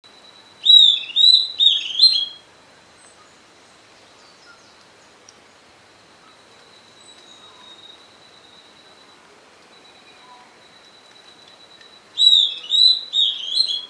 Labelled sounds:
Southern Antpipit (Corythopis delalandi)
- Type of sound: song
- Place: Silvânia, Goiás, Floresta Nacional de Silvânia., Brazil
- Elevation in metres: 950
- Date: 2018-07-05 09:17